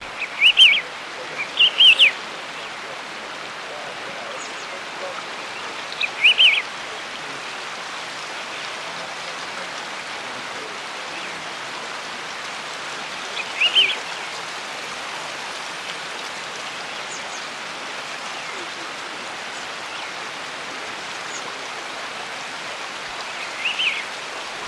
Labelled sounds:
Brown-cheeked Laughingthrush (Trochalopteron henrici)
- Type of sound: song
- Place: Lhasa, Xizang (Tibet), China
- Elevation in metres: 4600
- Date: 2014-07-14 08:00